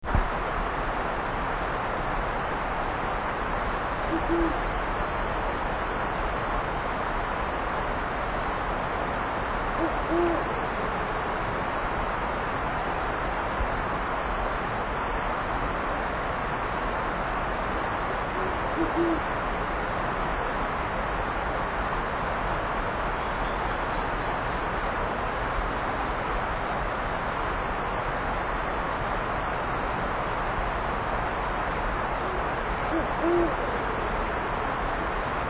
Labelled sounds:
Lesser Horned Owl (Bubo magellanicus)
- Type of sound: song
- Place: Distrito de Callahuanca, Provincia de Huarochirí, Lima, Peru
- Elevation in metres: 1600
- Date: 2015-01-15 19:30
- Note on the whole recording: Pair. Both birds heard and seen